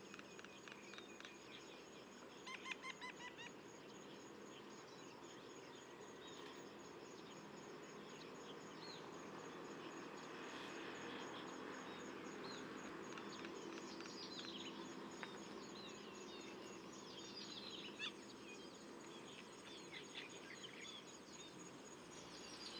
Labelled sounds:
Common Myna (Acridotheres tristis)
- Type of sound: call